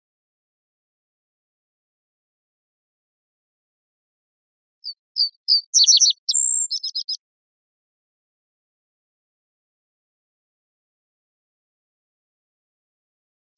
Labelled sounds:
Common Reed Bunting (Emberiza schoeniclus)
- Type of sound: song